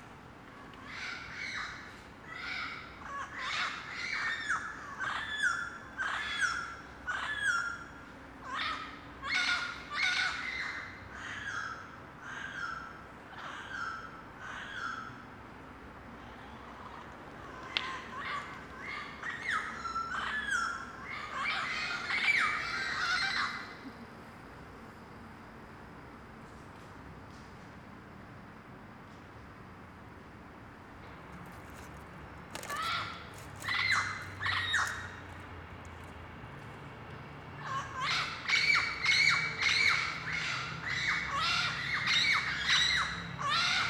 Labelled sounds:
Yellow-headed Amazon (Amazona oratrix)
- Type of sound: call